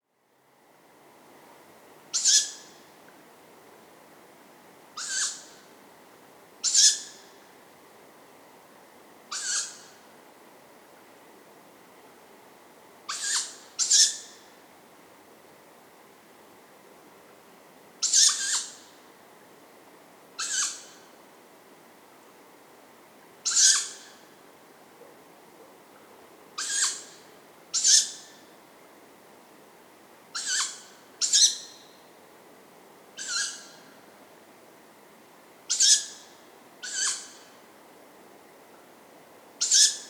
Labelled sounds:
Tawny Owl (Strix aluco)
- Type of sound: begging call
- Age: juvenile
- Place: Gmina Wyry (near Wyry), Powiat mikołowski, Śląskie, Poland
- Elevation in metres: 260
- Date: 2021-05-19 21:32
- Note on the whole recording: The same birds as XC649889. Mixed forest, ME 66, Tascam DR-100 MK III